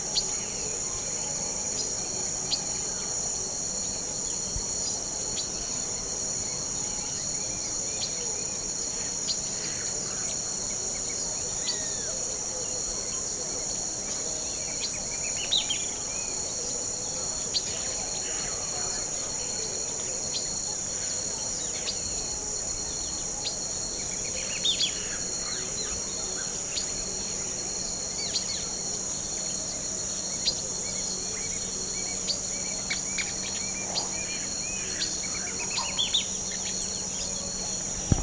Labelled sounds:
Mouse-colored Tyrannulet (Phaeomyias murina)
- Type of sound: song